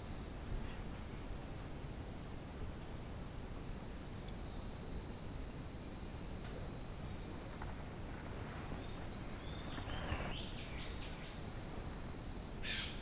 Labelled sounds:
Western Parotia (Parotia sefilata)
- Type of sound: call